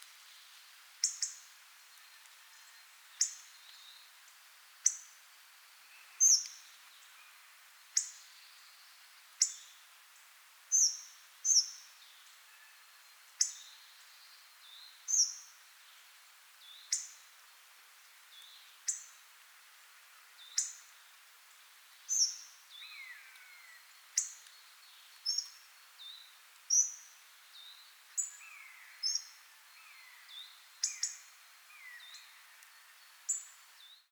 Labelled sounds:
Hawfinch (Coccothraustes coccothraustes)
- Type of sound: song